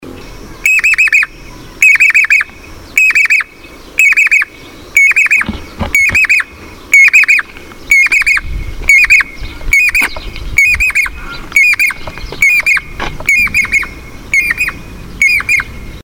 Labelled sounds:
Jacobin Cuckoo (Clamator jacobinus)
- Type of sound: song
- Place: saldi poad, India
- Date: 2012-07-08